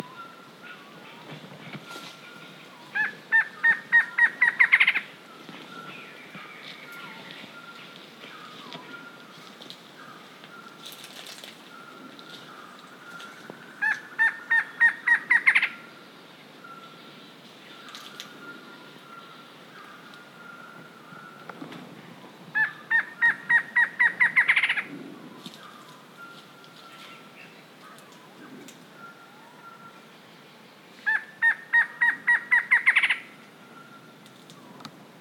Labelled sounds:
Bolivian Slaty Antshrike (Thamnophilus sticturus)
- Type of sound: song
- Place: San Joaquin (near Puerto Ustarez), Mamore, Departamento del Beni, Bolivia
- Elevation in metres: 140
- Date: 2021-08-14 08:10